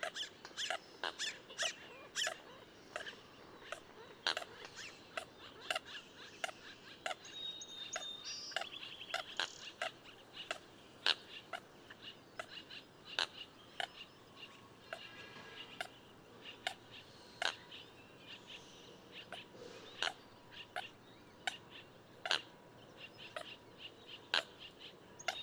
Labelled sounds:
American Coot (Fulica americana)
- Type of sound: call